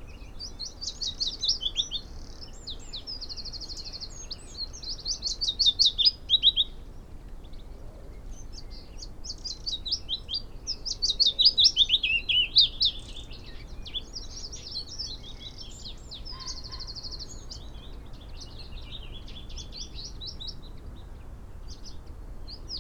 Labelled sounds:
Willow Warbler (Phylloscopus trochilus)
- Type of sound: song